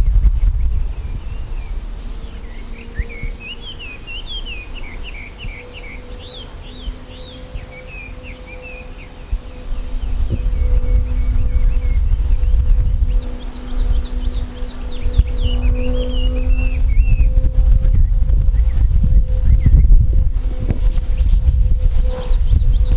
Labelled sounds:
Taiwan Hwamei (Garrulax taewanus)
- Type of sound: song